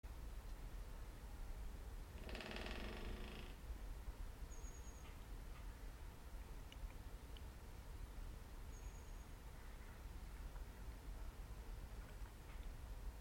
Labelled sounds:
Syrian Woodpecker (Dendrocopos syriacus)
- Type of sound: call, drumming
- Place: Eğirdir, Eğirdir, Isparta, Turkey
- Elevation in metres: 900
- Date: 2019-04-12 12:30
- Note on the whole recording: The bird was on a poplar tree